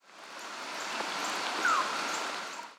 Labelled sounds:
Blue-rumped Pitta (Hydrornis soror)
- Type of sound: call
- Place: Bach Ma National Park, Vietnam
- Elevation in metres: 1000
- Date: 2013-09-13 09:00